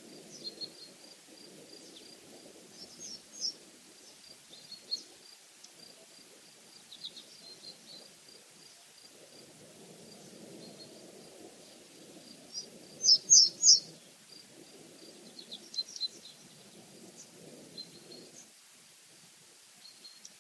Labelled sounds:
Tree Pipit (Anthus trivialis)
- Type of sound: song